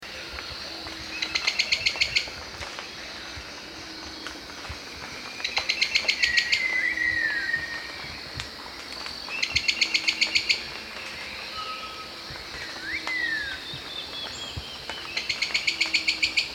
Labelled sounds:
Cinnamon-crested Spadebill (Platyrinchus saturatus)
- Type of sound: call
- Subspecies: pallidiventris
- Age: adult
- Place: Parauapebas, Pará, Brazil
- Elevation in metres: 500
- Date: 2020-10-17 06:30